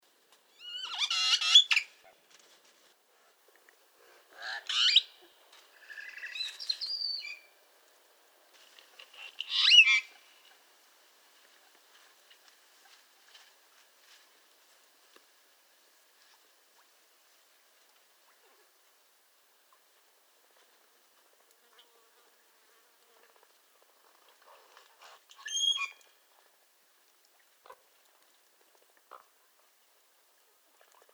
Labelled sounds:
Great-tailed Grackle (Quiscalus mexicanus)
- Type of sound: call, song
- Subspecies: monsoni
- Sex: male, uncertain
- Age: adult
- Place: San Bernardino National Wildlife Refuge, Cochise County, Arizona, United States
- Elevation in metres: 1100
- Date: 2020-12-09 13:06
- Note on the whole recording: subspecies monsoni historically (but intergrades now??)